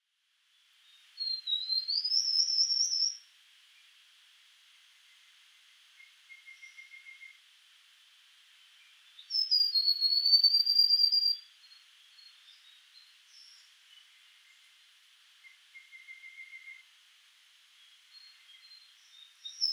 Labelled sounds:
Grey-throated Babbler (Stachyris nigriceps)
- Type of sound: song
- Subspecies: rileyi
- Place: Tad Fane, Paksong KM38, Champasak, Laos
- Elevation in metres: 950
- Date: 2021-03-20 07:30